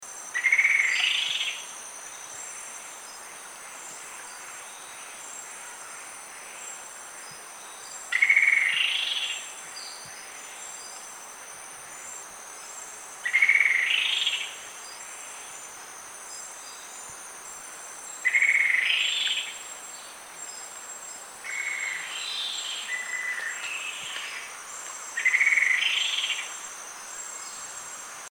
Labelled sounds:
Rusty-winged Antwren (Herpsilochmus frater)
- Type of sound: song
- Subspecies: exiguus
- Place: Cerro Pirre (lower), Panama
- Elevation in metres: 90
- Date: 2016-12-13